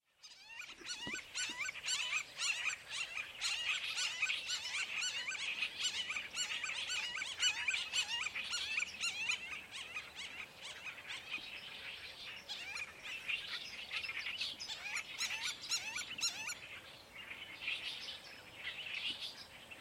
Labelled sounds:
White-tailed Lapwing (Vanellus leucurus)
- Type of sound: alarm call, call
- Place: Al Wathba Wetland Reserve, United Arab Emirates
- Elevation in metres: 20
- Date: 2018-05-05 18:30